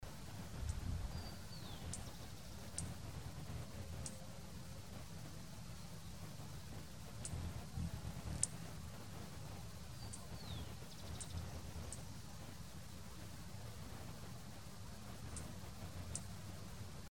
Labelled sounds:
Tyrian Metaltail (Metallura tyrianthina)
- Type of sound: call
- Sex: female
- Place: Provincia de Cañar, Ecuador
- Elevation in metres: 2600
- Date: 2018-12-16 11:00